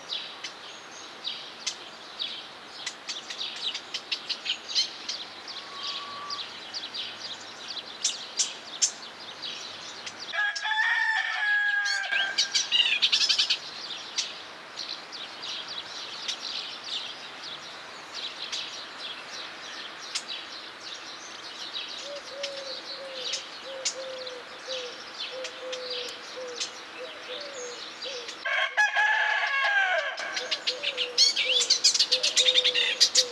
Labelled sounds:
Western Olivaceous Warbler (Iduna opaca)